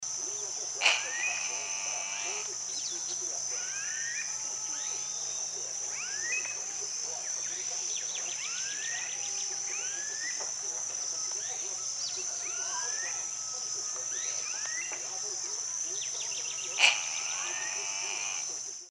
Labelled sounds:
Black-collared Hawk (Busarellus nigricollis)
- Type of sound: call
- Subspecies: nigricollis
- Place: Careiro da Várzea, AM. Road from ferry, Brazil
- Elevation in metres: 10
- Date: 1998-12-23 06:57